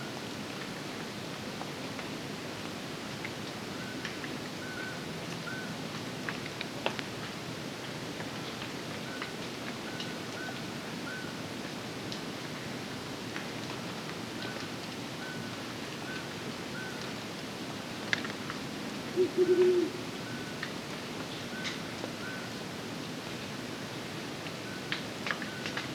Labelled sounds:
Brown Wood Owl (Strix leptogrammica)
- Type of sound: song